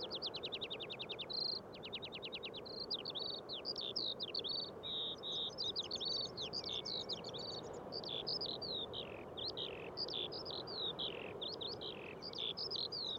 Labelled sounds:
Eurasian Skylark (Alauda arvensis)